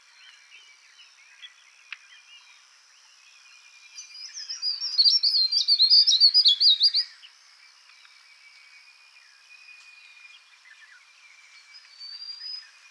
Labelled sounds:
Verditer Flycatcher (Eumyias thalassinus)
- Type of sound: song